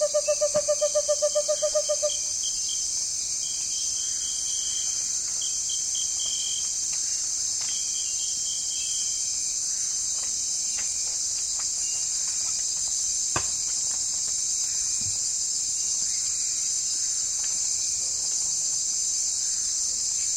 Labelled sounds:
Tawny-bellied Screech Owl (Megascops watsonii)